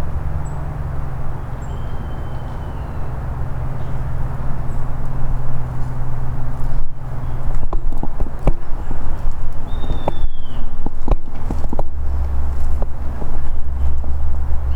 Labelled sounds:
Short-tailed Hawk (Buteo brachyurus)